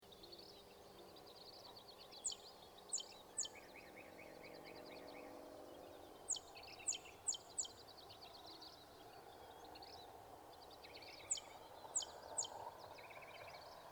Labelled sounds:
Rufous-winged Sparrow (Peucaea carpalis)
- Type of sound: song
- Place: Catalina State Park site A16, Pima County, Arizona, United States
- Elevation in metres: 800
- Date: 2015-03-31 05:30